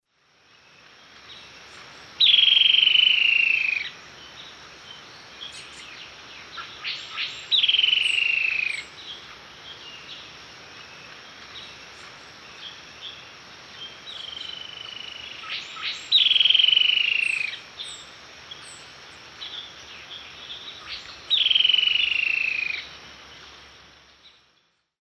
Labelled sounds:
Streak-headed Woodcreeper (Lepidocolaptes souleyetii)
- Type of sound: song
- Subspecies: esmeraldae
- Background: Bay Wren (Cantorchilus nigricapillus)
- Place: Santo Domingo: 'Tinalandia', Ecuador
- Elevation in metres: 850